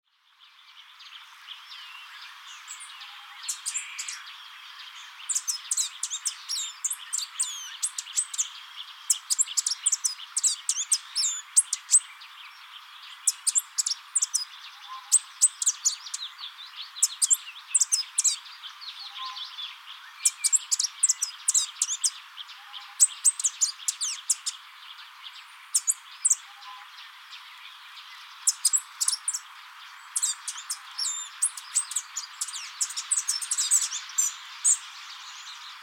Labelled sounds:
African Dusky Flycatcher (Muscicapa adusta)
- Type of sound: song
- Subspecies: pumila
- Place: Castle Forest, Mt Kenya, Kenya
- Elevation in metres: 2000
- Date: 2016-11-10 07:10